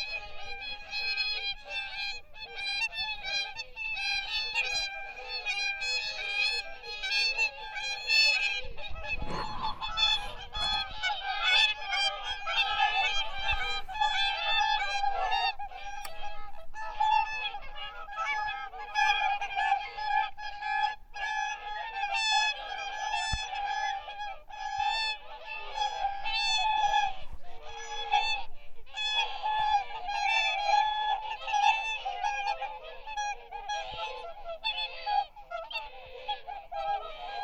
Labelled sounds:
Whooper Swan (Cygnus cygnus)